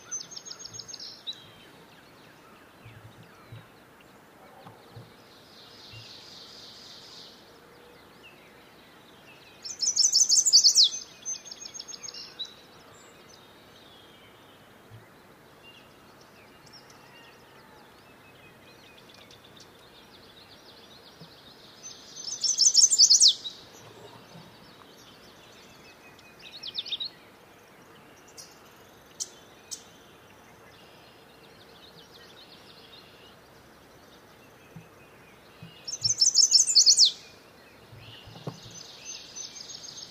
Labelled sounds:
Chestnut-sided Warbler (Setophaga pensylvanica)
- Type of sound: song